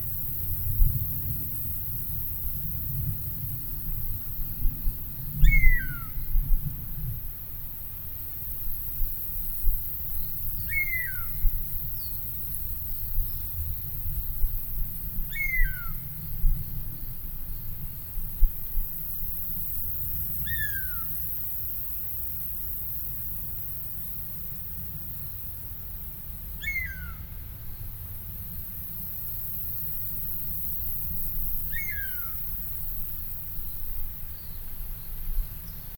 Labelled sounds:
Crane Hawk (Geranospiza caerulescens)
- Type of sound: song